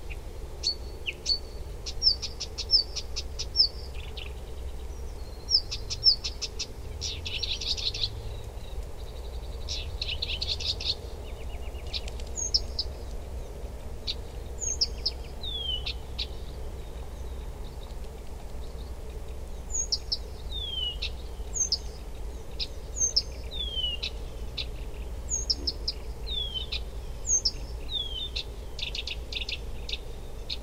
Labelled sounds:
Blyth's Reed Warbler (Acrocephalus dumetorum)